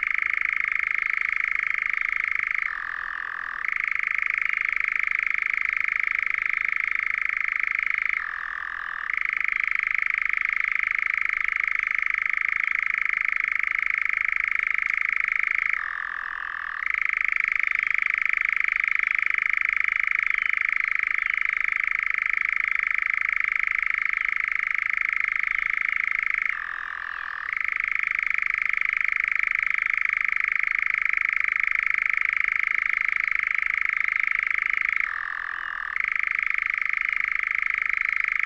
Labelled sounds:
European Nightjar (Caprimulgus europaeus)
- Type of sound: song